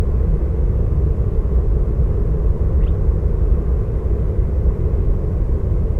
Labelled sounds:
Spotted Crake (Porzana porzana)
- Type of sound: nocturnal flight call
- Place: Devesa de L'Albufera, Valencia, Spain
- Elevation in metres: 0
- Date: 2022-05-06 05:30